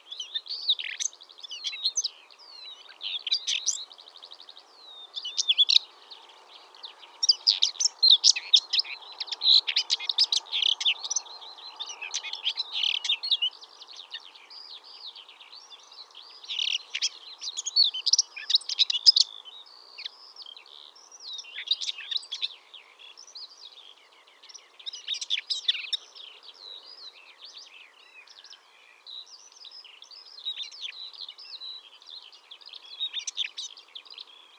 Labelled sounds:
Common Whitethroat (Curruca communis)